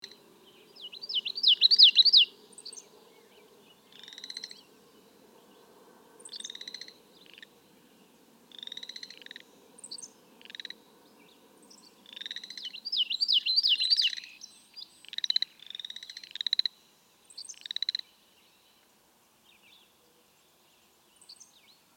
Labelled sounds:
Common Yellowthroat (Geothlypis trichas)
- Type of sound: song
- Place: Murphy-Hanrehan Park Reserve, Dakota, Minnesota, United States
- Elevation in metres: 300
- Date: 2013-06-08 07:04
- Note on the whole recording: Singing from scrub Willow growth along a shallow pond in a prairie